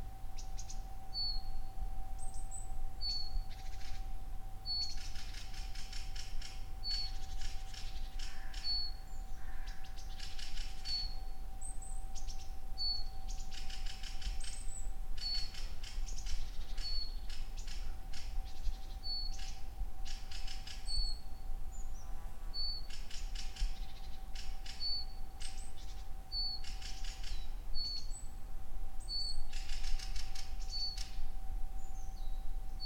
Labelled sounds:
Common Chiffchaff (Phylloscopus collybita)
- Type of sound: call